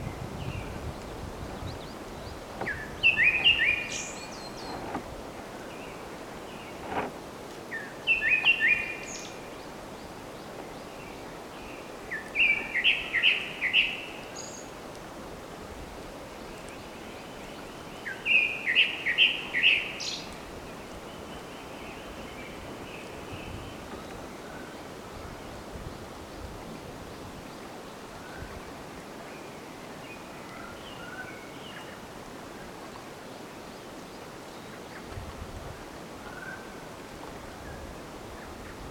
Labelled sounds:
Grey-backed Thrush (Turdus hortulorum)
- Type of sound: song